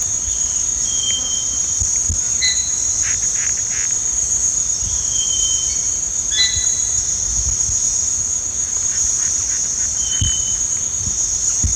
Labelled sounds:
Black-headed Parrot (Pionites melanocephalus)
- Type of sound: duet